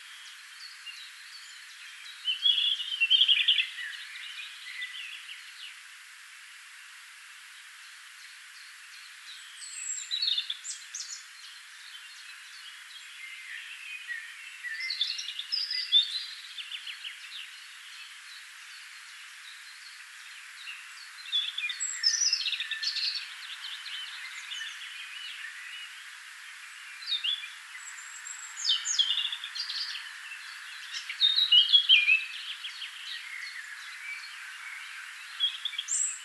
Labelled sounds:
European Robin (Erithacus rubecula)
- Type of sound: song